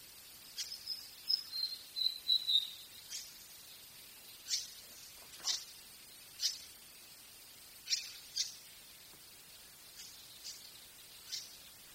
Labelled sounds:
White-throated Fantail (Rhipidura albicollis)
- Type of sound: call, song
- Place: Mount Kinabalu, Jalan Kinabalu, Sabah, Malaysia
- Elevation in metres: 1800
- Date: 2015-04-09 09:00